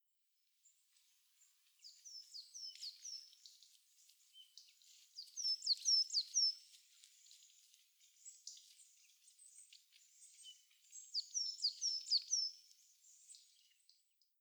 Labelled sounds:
Coal Tit (Periparus ater)
- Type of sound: song
- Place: Riel, Goirle, Noord-Brabant, Netherlands
- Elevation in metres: 20
- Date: 2016-12-18 12:00
- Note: dennenbos, adult